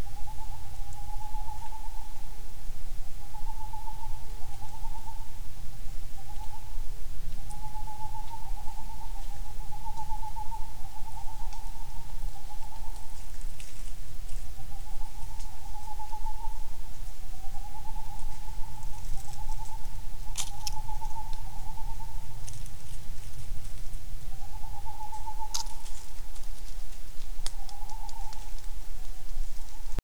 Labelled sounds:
Boreal Owl (Aegolius funereus)
- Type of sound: song